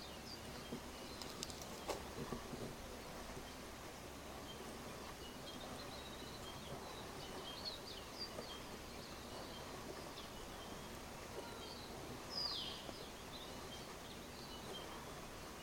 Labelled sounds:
Fan-tailed Gerygone (Gerygone flavolateralis)